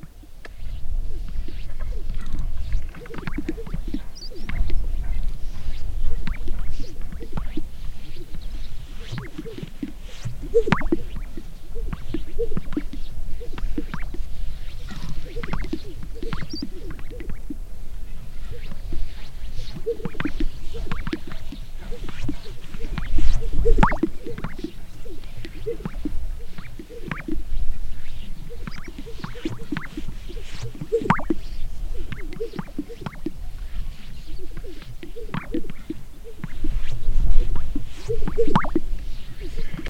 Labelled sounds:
Sage Grouse (Centrocercus urophasianus)
- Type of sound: song